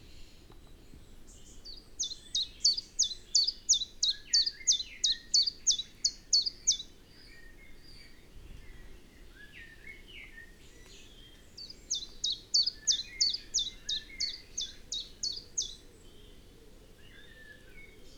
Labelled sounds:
Common Chiffchaff (Phylloscopus collybita)
- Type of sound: song
- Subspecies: collybita
- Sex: male
- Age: adult
- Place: Ryedale District (near West Lutton), North Yorkshire, England, United Kingdom
- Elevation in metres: 100
- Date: 2021-05-21 06:55
- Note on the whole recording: Chiffchaff song ... dpa 4060s in parabolic to MixPre3 ... not edited ... background noise